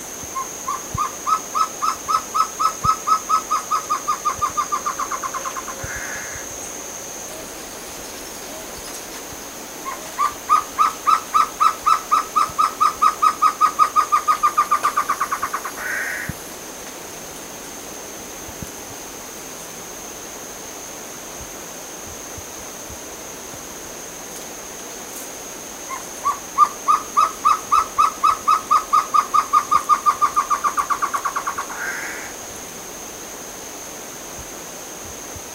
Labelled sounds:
Great Antshrike (Taraba major)
- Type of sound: song